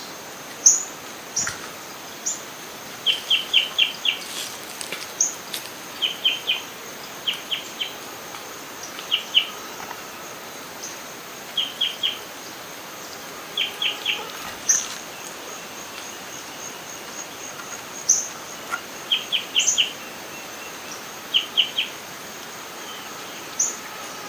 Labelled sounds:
Rufous-margined Antwren (Herpsilochmus rufimarginatus)
- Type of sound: call
- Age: adult
- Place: Itapoá, Santa Catarina, Brazil
- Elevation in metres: 20
- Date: 2020-02-14 10:54